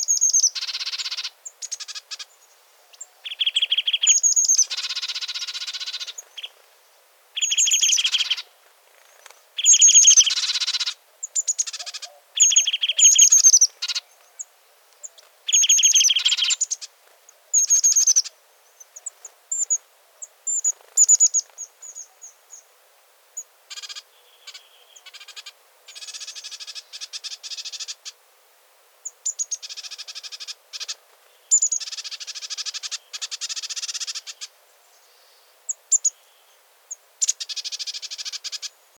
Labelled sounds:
Bridled Titmouse (Baeolophus wollweberi)